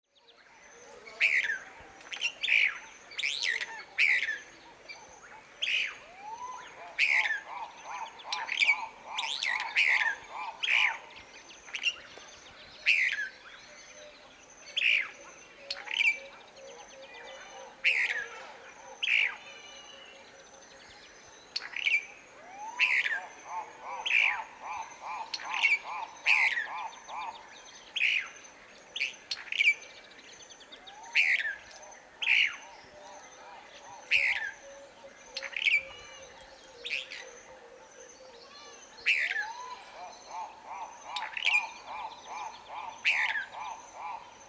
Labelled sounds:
Yellow-billed Shrike (Corvinella corvina)
- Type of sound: song
- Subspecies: affinis
- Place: Kachemkot River, West Pokot County, Kenya
- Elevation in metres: 1400
- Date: 2018-11-09 08:20